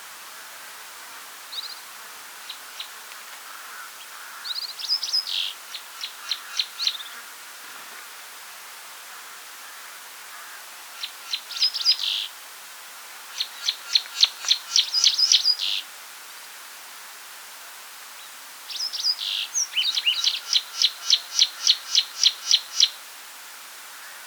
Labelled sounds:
Brimstone Canary (Crithagra sulphurata)